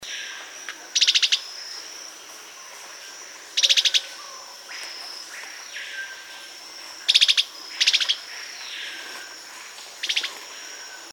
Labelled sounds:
Ferruginous-backed Antbird (Myrmoderus ferrugineus)
- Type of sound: call
- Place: Presidente Figueiredo. Caverna Maruaga, Brazil
- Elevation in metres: 160
- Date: 2004-08-01 07:23
- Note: terra firme forest - in understory at base of cliff